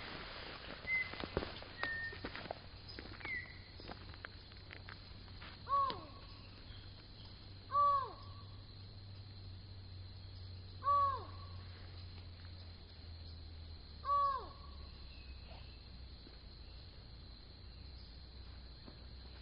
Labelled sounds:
Collared Forest Falcon (Micrastur semitorquatus)